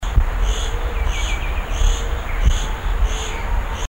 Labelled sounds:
White-winged Becard (Pachyramphus polychopterus)
- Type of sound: song
- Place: Reserva Los Besotes_Vereda Los Besotes (Cerro Los Besotes), municipio Valledupar, Cesar, Colombia
- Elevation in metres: 470
- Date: 2001-05-24 07:00